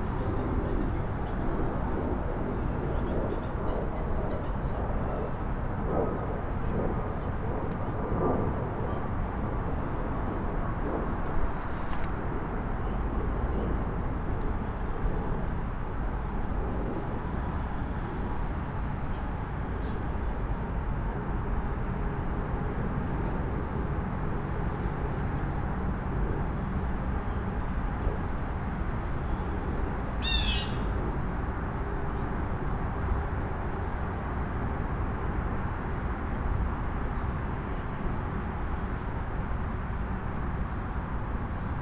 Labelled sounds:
Anaxipha exigua
- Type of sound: calling song